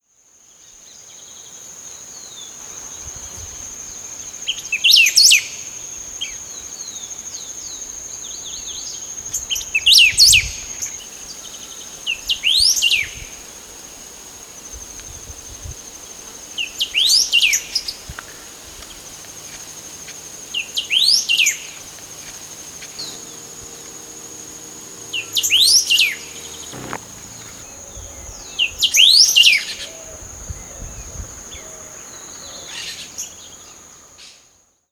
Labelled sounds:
Golden-billed Saltator (Saltator aurantiirostris)
- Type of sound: song
- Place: Camino Sainz Martinez, José Ignácio, Maldonado, Uruguay
- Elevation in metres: 10
- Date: 2011-12-21